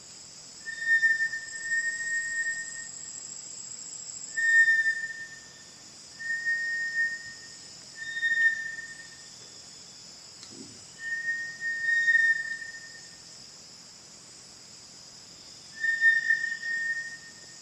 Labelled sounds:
Cinereous Tinamou (Crypturellus cinereus)